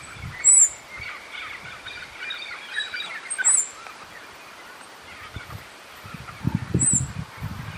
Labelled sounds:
Chestnut-backed Tanager (Stilpnia preciosa)
- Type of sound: call
- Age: adult
- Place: Urupema. Pousada Rio dos Touros, Santa Catarina, Brazil
- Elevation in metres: 1400
- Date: 2022-05-13 7:43